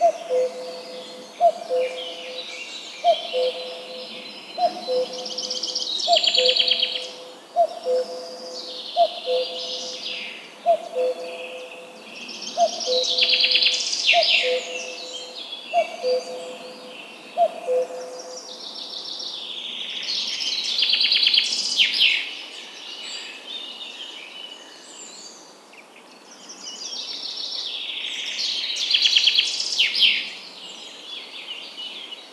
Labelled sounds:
Common Cuckoo (Cuculus canorus)
- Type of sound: song